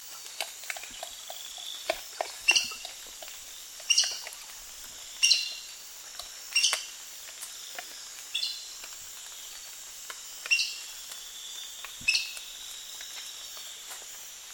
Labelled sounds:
Black-necked Aracari (Pteroglossus aracari)
- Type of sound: song
- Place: Regina, Rivière de la Manaré, French Guiana
- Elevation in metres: 50
- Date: 2019-04-19 07:30